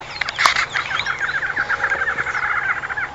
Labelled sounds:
Barred Antshrike (Thamnophilus doliatus)
- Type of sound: song
- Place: Bachaquero, Venezuela
- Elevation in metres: 10
- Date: 2011-03-14